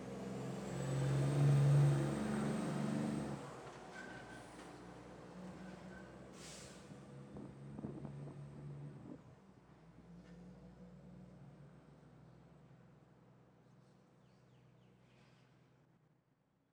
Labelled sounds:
Common Myna (Acridotheres tristis)
- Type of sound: song